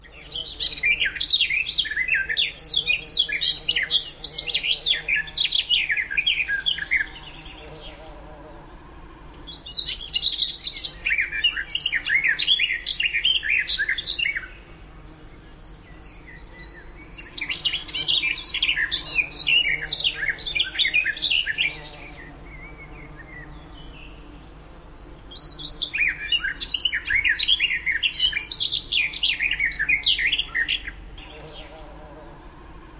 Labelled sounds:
Garden Warbler (Sylvia borin)
- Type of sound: song
- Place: Saarenkylä, Muurame, Central Finland, Finland
- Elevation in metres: 80
- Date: 2009-06-03 07:00